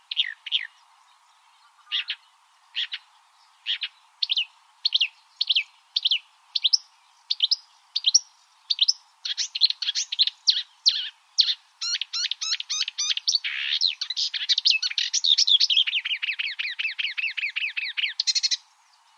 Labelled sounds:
Marsh Warbler (Acrocephalus palustris)
- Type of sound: song